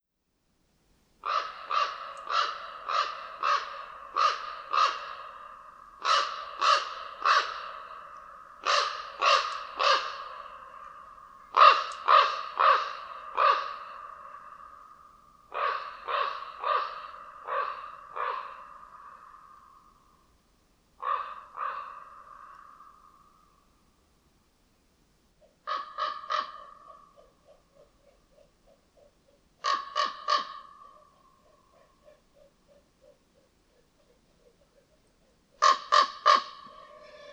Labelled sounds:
Northern Raven (Corvus corax)
- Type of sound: call
- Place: Bullmark, Umeå Municipality, Västerbotten County, Sweden
- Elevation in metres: 70
- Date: 2022-10-21 08:00